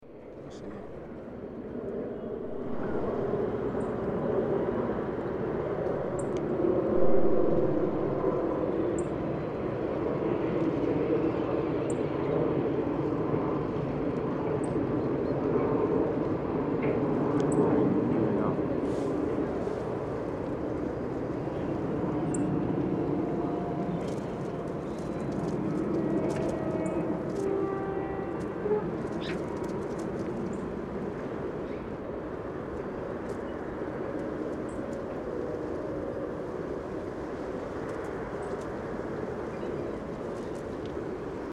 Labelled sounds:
Little Bunting (Emberiza pusilla)
- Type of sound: call
- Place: London Borough of Waltham Forest (near London), Greater London, England, United Kingdom
- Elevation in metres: 10
- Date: 2018-02-07 10:30